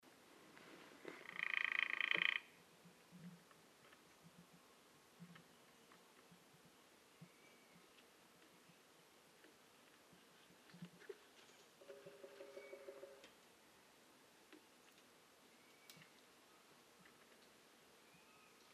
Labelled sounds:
Ladder-backed Woodpecker (Dryobates scalaris)
- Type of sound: drumming
- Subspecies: sinaloensis
- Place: Cañón Cieneguilla, Alamos, Sonora, MX, Mexico
- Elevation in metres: 400
- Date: 2014-12-17 08:33
- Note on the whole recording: seven drums, the one after 1:42 slower than normal